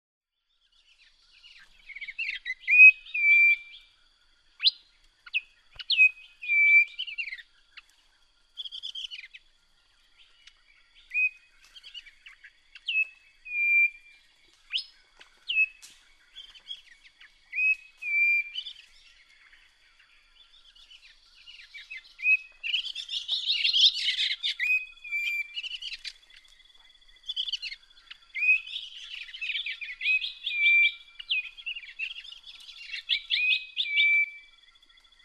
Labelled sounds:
Pale-breasted Illadopsis (Illadopsis rufipennis)
- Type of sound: song
- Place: Buhoma, Bwindi Impenetrable Forest, Uganda
- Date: 2022-06-26 08:00
- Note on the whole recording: Group song